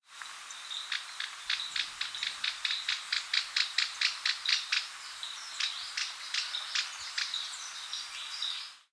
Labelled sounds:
Lulu's Tody-Flycatcher (Poecilotriccus luluae)
- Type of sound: call
- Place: Abra Patricia road, San Martín, Peru
- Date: 2008-01-05 08:10
- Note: ID certainty 100%. (Archiv. tape 526 side A track 116 seq. A)